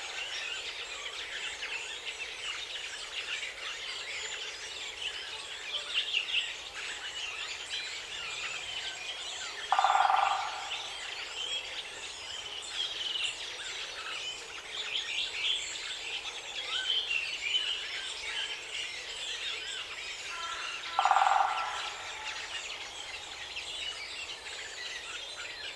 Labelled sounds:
Redwing (Turdus iliacus)
- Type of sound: song